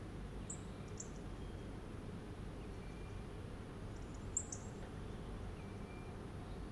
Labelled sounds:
Common Redshank (Tringa totanus)
- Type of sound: flight call
- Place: Trédrez-Locquémeau, Côtes-d'Armor, Bretagne, France
- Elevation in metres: 10
- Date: 2019-08-25 06:00